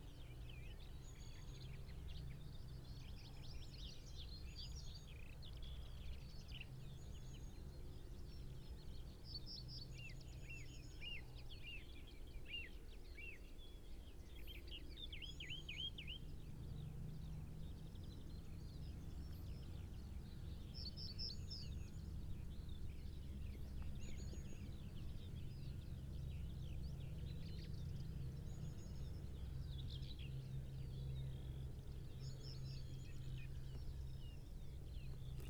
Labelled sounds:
Common Reed Bunting (Emberiza schoeniclus)
- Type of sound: song